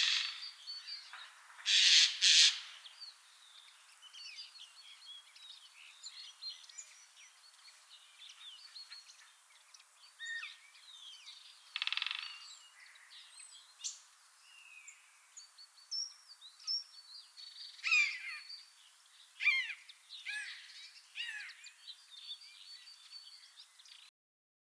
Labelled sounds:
Eurasian Jay (Garrulus glandarius)